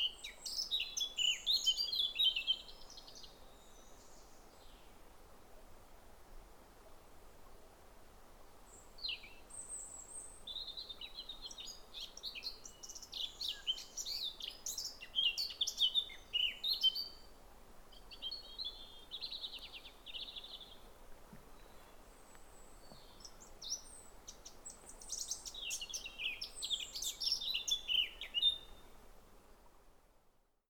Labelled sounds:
Eurasian Blackcap (Sylvia atricapilla)
- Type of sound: song